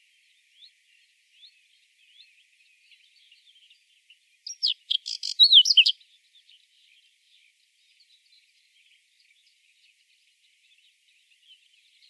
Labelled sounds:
Whinchat (Saxicola rubetra)
- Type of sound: song